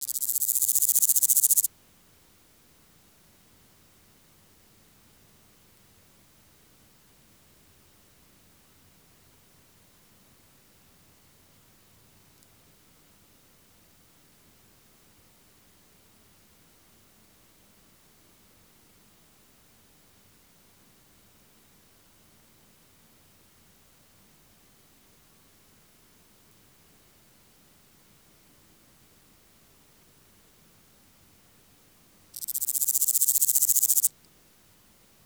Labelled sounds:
Lesser Mottled Grasshopper (Stenobothrus stigmaticus)
- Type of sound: calling song
- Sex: male
- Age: adult
- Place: N.P.Veluwezoom, Beekhuizerhei, Netherlands
- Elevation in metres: 85
- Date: 1992-09-09
- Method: studio recording